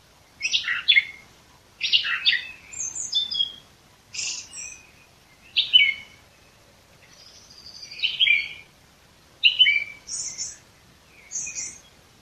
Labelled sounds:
Song Thrush (Turdus philomelos)